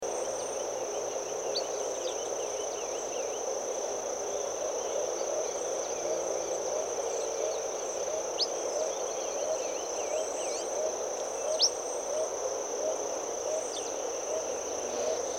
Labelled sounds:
Plain-breasted Ground Dove (Columbina minuta)
- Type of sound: song
- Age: adult
- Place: Ilha de Guaratiba, Rio de Janeiro, RJ, Brazil
- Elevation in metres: 10
- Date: 2020-01-25 07:07